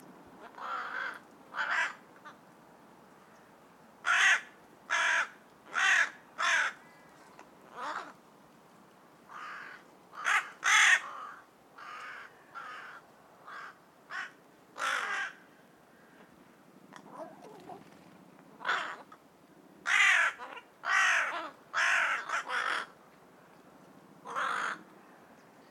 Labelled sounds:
Hooded Crow (Corvus cornix)
- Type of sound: call
- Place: Macchione (near Carloforte), Province of South Sardinia, Sardinia, Italy
- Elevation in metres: 0
- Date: 2021-10-02 16:00
- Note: SNR 40 dB(ISO/ITU). Calls of several bids on ground. +6dB